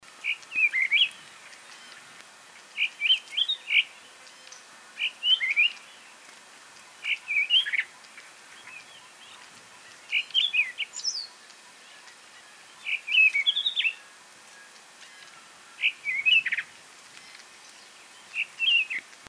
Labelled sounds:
White-browed Scrub Robin (Cercotrichas leucophrys)
- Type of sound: call
- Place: Kijabe, Kenya
- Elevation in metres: 2000
- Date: 2018-11-29 08:52